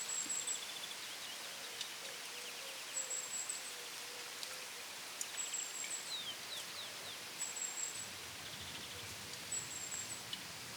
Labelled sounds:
Long-tailed Tit (Aegithalos caudatus)